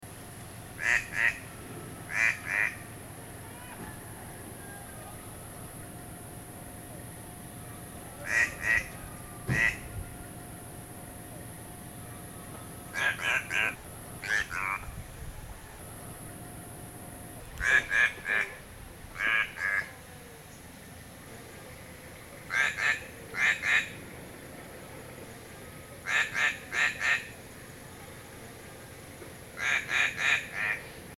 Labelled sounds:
Palawan Crow (Corvus pusillus)
- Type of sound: call
- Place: Puerto Princesa, Palawan, MIMAROPA, Philippines
- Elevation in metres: 30
- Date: 2010-04-22